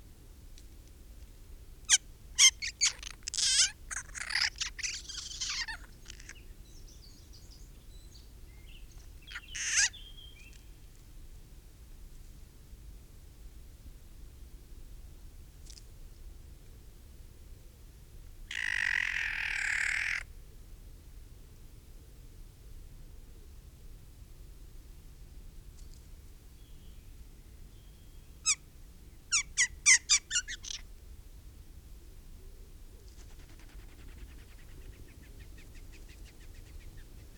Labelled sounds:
Spotted Nutcracker (Nucifraga caryocatactes)
- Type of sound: song